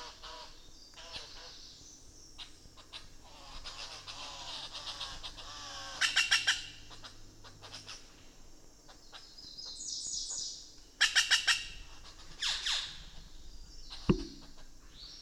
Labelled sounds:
Tufted Jay (Cyanocorax dickeyi)
- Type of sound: call